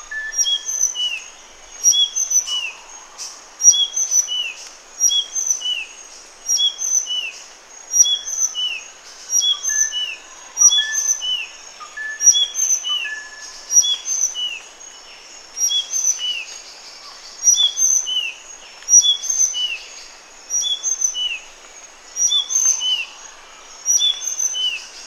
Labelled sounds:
Sunda Blue Flycatcher (Cyornis caerulatus)
- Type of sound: song